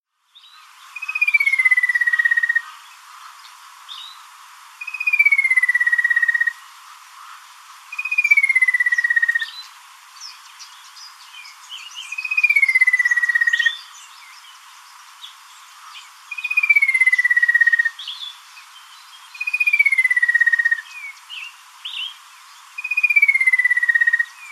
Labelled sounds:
Olive Bushshrike (Chlorophoneus olivaceus)
- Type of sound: song
- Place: Port Alfred, Eastern Cape, South Africa
- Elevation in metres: 0
- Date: 2015-08-02 12:18